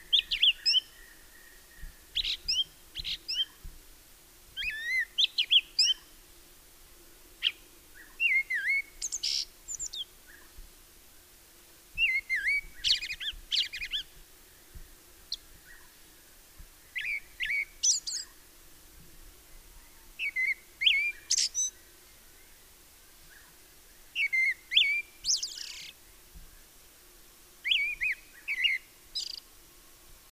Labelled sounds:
Black-breasted Thrush (Turdus dissimilis)
- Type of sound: song